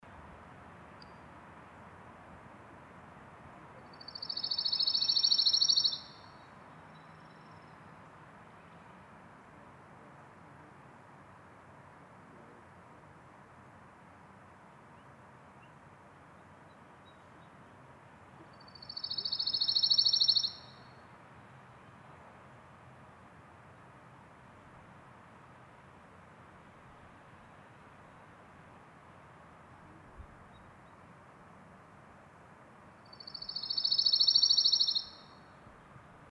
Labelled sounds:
Pine Warbler (Setophaga pinus)
- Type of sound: song
- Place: Conroe, Montgomery County, Texas, United States
- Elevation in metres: 50
- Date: 2014-04-08 09:30